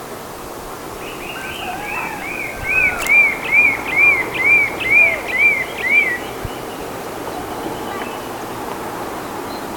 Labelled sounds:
Rufous-browed Peppershrike (Cyclarhis gujanensis)
- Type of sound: song
- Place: El Mollino, Peru
- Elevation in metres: 3400
- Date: 2016-10-23 15:00